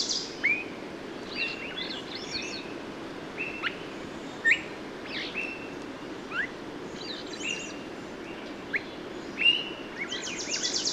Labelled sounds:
Swainson's Thrush (Catharus ustulatus)